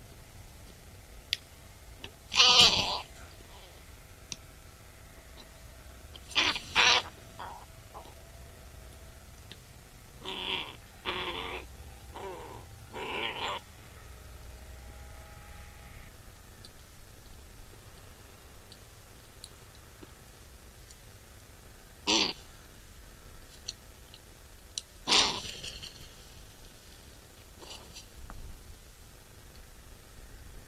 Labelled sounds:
Hooded Crow (Corvus cornix)